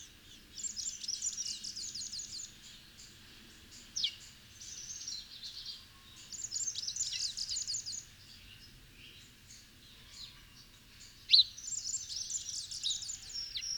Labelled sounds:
Cinnamon-bellied Flowerpiercer (Diglossa baritula)
- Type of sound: song
- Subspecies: baritula
- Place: Lomas de Bezares Miguel Hidalgo Mexico city, Mexico
- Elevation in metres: 2500
- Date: 2020-03-27 09:30
- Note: wildtronics mono amplified Tascam Dr05 Audacity normalized -10Db, Aufilter